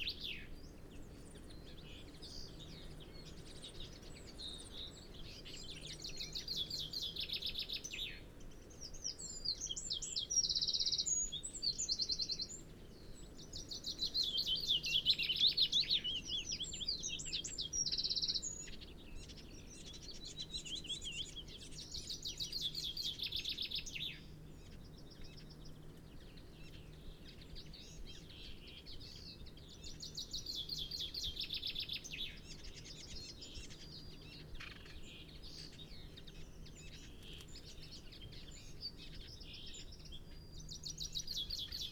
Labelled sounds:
Willow Warbler (Phylloscopus trochilus)
- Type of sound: song